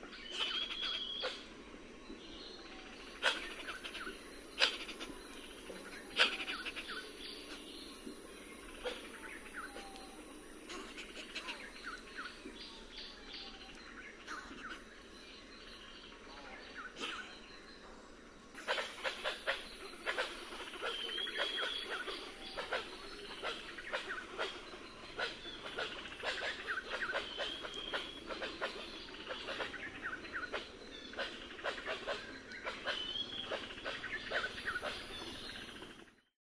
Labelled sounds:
Ross's Turaco (Tauraco rossae)
- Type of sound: call